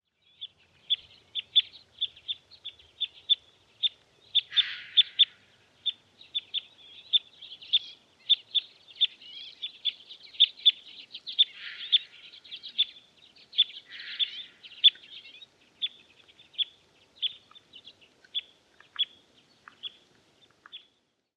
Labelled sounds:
Parrot Crossbill (Loxia pytyopsittacus)
- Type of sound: flight call
- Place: Kåddis, Umeå, Västerbottens län, Sweden
- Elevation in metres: 60
- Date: 2023-10-24 15:30
- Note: SNR 56dB (ISO/ITU). Call type N21